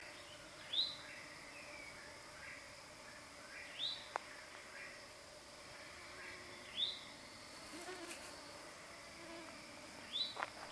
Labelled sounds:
Eastern Towhee (Pipilo erythrophthalmus)
- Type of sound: call
- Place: Douro-Dummer (near Peterborough), Peterborough County, Ontario, Canada
- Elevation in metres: 240
- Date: 2015-06-04 09:00
- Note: Calling group of trees beside overgrown field